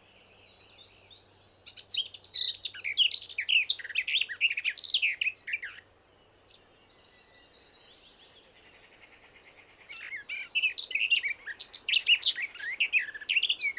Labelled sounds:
Garden Warbler (Sylvia borin)
- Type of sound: song